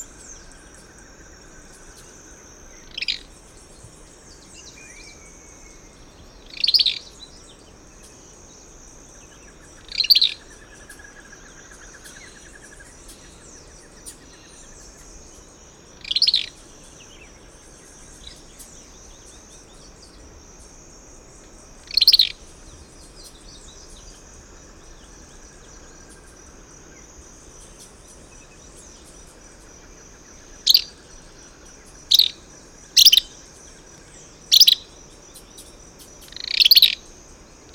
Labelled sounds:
Mouse-colored Tyrannulet (Phaeomyias murina)
- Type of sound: song
- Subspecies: incomta
- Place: Finca Los Cactos, Tocaima, Cundinamarca, Colombia
- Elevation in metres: 380
- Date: 2022-04-24 06:20